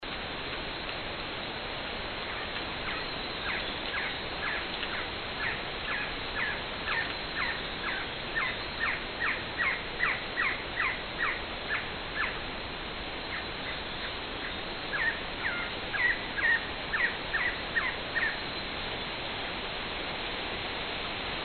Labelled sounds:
Black-crested Antshrike (Sakesphorus canadensis)
- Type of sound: call
- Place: La Pedregoza, Puerto Carreño, Vichada, Colombia
- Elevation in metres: 60
- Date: 2013-01-04 07:00